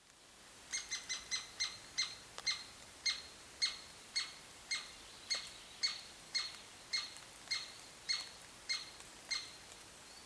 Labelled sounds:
Eurasian Three-toed Woodpecker (Picoides tridactylus)
- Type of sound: begging call
- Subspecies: alpinus
- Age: juvenile
- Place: Haut-Jura, Gex, Ain, France
- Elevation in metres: 1480
- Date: 2014-06-14 15:00
- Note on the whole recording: Same young begging at entrance of nest hole as XC182126, one day later: the call has significantly changed overnight and is now much closer to the adult call. The next morning the young had left the nest. Location not precise